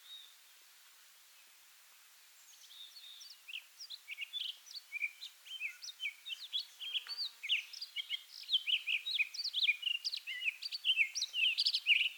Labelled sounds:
Townsend's Solitaire (Myadestes townsendi)
- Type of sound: song